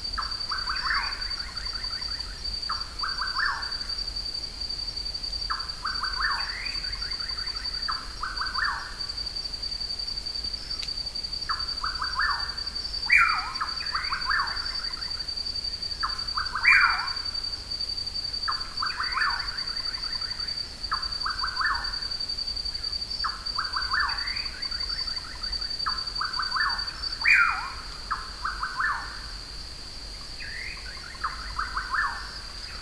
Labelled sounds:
Pauraque (Nyctidromus albicollis)
- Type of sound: song